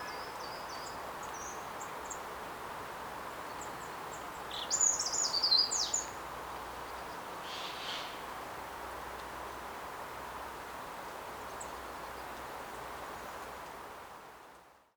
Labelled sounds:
European Robin (Erithacus rubecula)